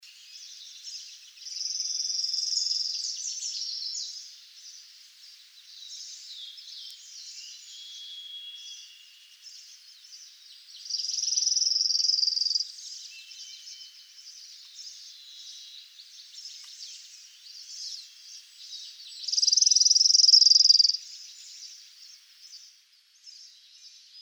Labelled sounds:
Orange-crowned Warbler (Leiothlypis celata)
- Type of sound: song
- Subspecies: lutescens
- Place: Fish Creek, near Hyder, Alaska, United States
- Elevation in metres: 40
- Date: 2014-06-24 08:10
- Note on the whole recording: second half of recording is the better half; streamside riparian; a rather hard trill for this species; Individual No 2 recorded here